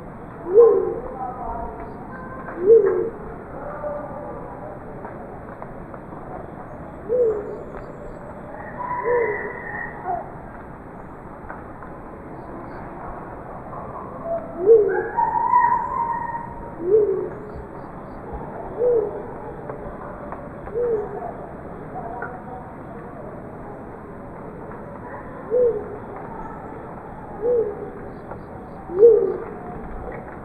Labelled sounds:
Black-chinned Fruit Dove (Ptilinopus leclancheri)
- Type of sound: song
- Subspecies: leclancheri
- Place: Mount Makiling, Luzon, Philippines
- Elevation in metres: 1000
- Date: 2016-02-21 10:30